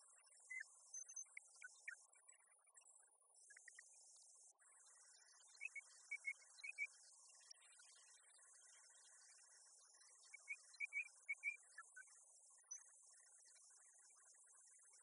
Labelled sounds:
Thrush Nightingale (Luscinia luscinia)
- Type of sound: song